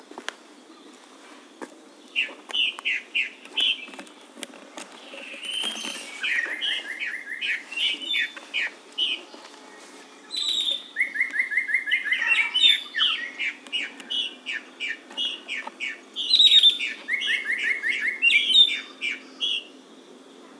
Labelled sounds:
Rüppell's Robin-Chat (Cossypha semirufa)
- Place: Leganga, Meru, Arusha Region, Tanzania
- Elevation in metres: 1200
- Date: 2023-04-24 09:30